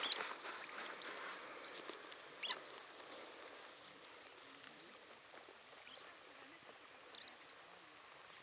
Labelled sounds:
Water Pipit (Anthus spinoletta)
- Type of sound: flight call
- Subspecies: blakistoni
- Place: Tsagaan Burgaasanii Hüryee, Zereg, Khovd, Mongolia
- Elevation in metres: 1100
- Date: 2022-09-02 17:30